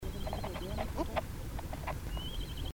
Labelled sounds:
Black-headed Ibis (Threskiornis melanocephalus)
- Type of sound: call
- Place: Jamnagar, Gujarat, India
- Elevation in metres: 0
- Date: 2013-02-19 08:00